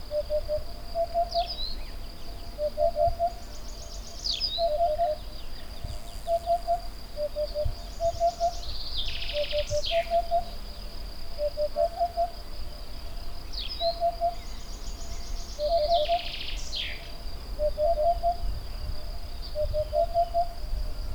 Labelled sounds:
Eurasian Hoopoe (Upupa epops)
- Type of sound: song